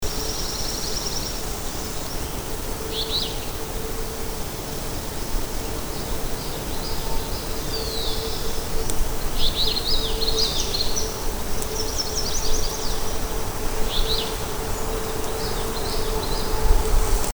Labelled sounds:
Alder Flycatcher (Empidonax alnorum)
- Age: adult
- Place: Madison, Carroll County, New Hampshire, United States
- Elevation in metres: 160
- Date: 2021-06-27 07:00